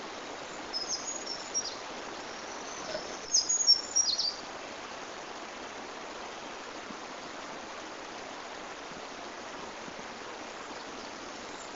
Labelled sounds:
Brown Creeper (Certhia americana)
- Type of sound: song